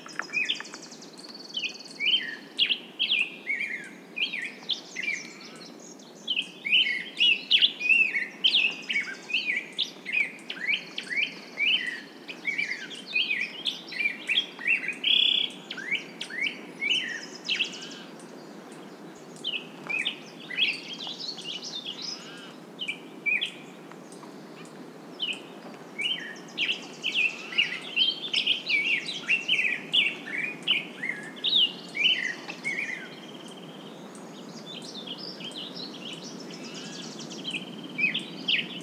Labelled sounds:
Black-headed Grosbeak (Pheucticus melanocephalus)
- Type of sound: song